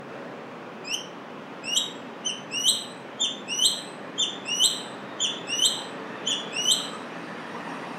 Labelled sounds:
Crested Goshawk (Accipiter trivirgatus)
- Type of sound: call
- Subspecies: formosae
- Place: Zhongshan District, Taipei City, Taiwan
- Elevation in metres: 5
- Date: 2014-05-28 07:01